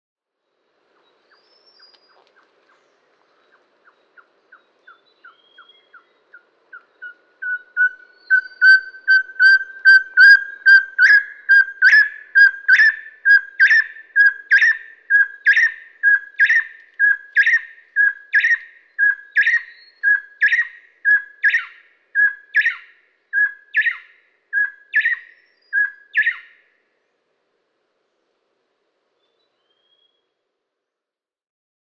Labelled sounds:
Crimson-headed Partridge (Haematortyx sanguiniceps)
- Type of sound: song
- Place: Mount Kinabalu lower slopes, Mempening trail, Sabah, Borneo, Malaysia
- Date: 2017-02-03 11:00